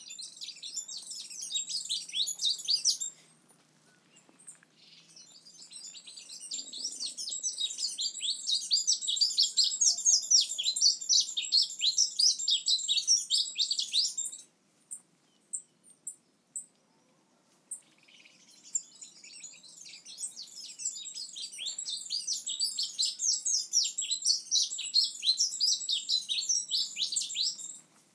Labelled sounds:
Citrine Warbler (Myiothlypis luteoviridis)